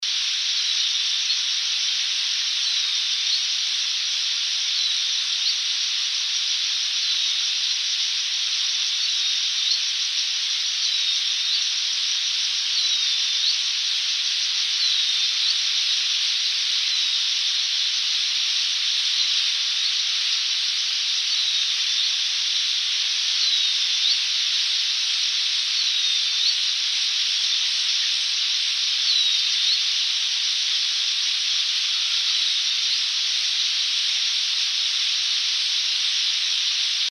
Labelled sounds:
Band-winged Nightjar (Systellura longirostris)
- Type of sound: song
- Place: Tijuca - Rio de Janeiro - RJ, Brazil
- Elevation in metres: 50
- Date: 2007-10-19 22:30